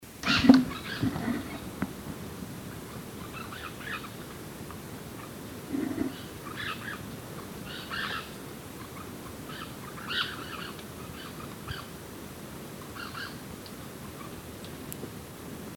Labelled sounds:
White-breasted Parakeet (Pyrrhura albipectus)
- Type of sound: flight call
- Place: Zamora-Chinchipe: Chinapinza at 1700 m, Ecuador
- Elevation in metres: 1700
- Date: 1990-09-15